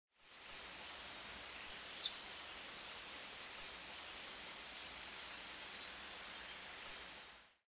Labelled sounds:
Townsend's Warbler (Setophaga townsendi)
- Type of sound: call, flight call
- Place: Nestor Park, San Diego County, California, United States
- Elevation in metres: 10
- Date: 2017-02-01 09:54
- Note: foraging bird